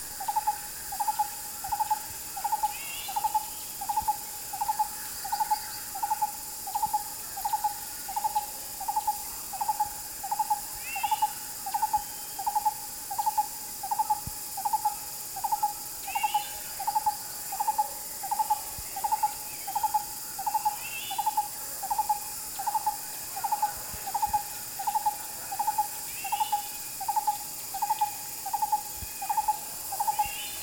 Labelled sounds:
Green-eared Barbet (Psilopogon faiostrictus)
- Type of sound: song
- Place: Unmarked Fire Trail, Sakaerat Environmental Research Station, Thailand
- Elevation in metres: 450
- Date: 2014-03-11 09:00
- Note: One in big tree, along road through dry, semi-evergreen forest above park HQ at 450m